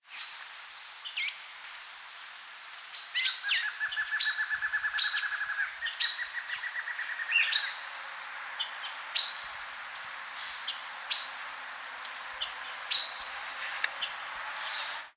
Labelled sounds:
Huallaga Tanager (Ramphocelus melanogaster)
- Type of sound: call
- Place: Abra Patricia road, San Martín, Peru
- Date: 2008-01-04 11:00
- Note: ID certainty 100%. (Archiv. tape 526 side A track 30 seq. A)